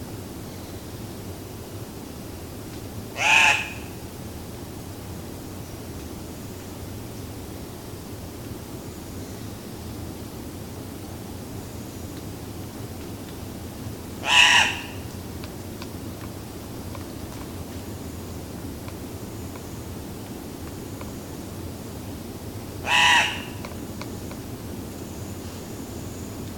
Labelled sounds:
Andean Cock-of-the-rock (Rupicola peruvianus)